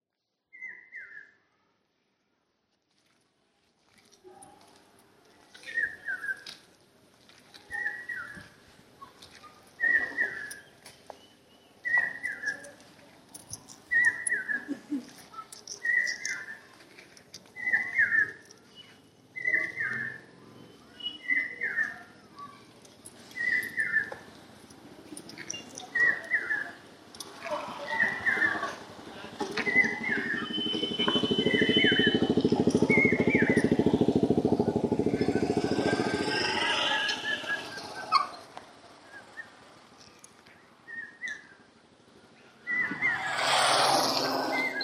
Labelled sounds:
Common Hawk-Cuckoo (Hierococcyx varius)
- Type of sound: alarm call, call, song
- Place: BTPS-Deepnagar-GANESH TEMPLE AREA:, India
- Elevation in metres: 220
- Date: 2016-08-07